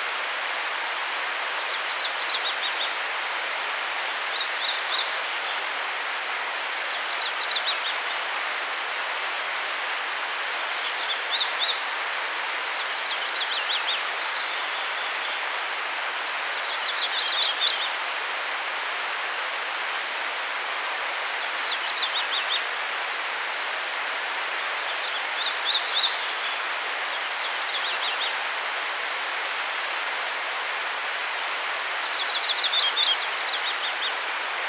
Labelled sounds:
Painted Whitestart (Myioborus pictus)
- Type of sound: song